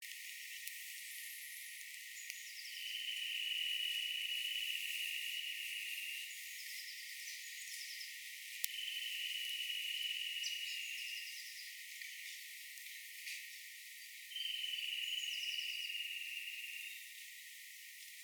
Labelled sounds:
Eurasian Nuthatch (Sitta europaea)
- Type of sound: song
- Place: Cheboksary, gorod Cheboksary, Республика Чувашская - Чувашия, Russian Federation
- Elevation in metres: 190
- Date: 2014-03-22 11:00